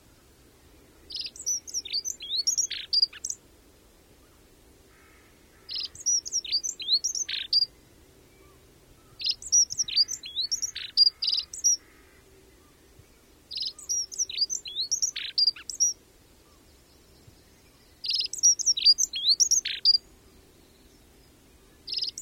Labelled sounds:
Dunnock (Prunella modularis)
- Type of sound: song